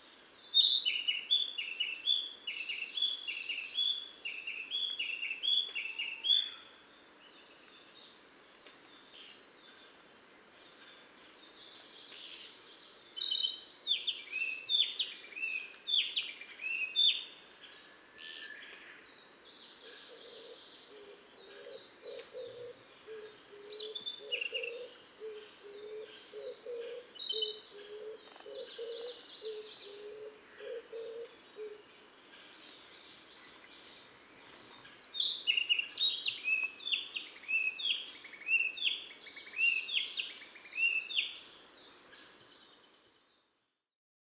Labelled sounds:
Narcissus Flycatcher (Ficedula narcissina)
- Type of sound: song